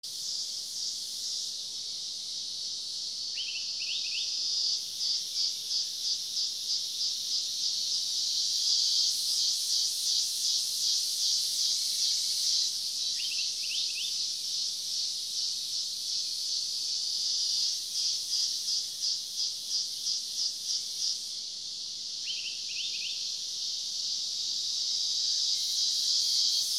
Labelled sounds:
Araripe Manakin (Antilophia bokermanni)
- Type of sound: song
- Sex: male
- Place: Nascente Mundés, Barbalha, Ceará, Brazil
- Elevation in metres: 750
- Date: 2018-12-10 11:30